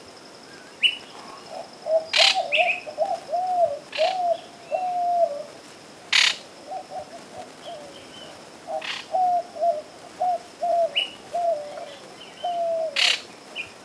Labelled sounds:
Streak-backed Oriole (Icterus pustulatus)
- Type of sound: call
- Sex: female, male
- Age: adult
- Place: Chomes, Provincia de Puntarenas, Costa Rica
- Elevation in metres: 0
- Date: 2024-02-16 07:30